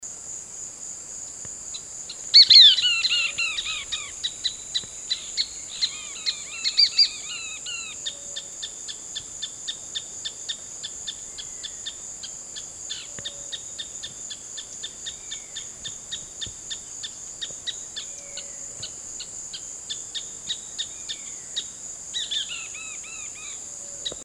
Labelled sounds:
Grey-capped Flycatcher (Myiozetetes granadensis)
- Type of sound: call
- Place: Caño Lagunilla - Morelia, Caquetá, Colombia
- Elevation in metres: 240
- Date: 2021-12-12 16:30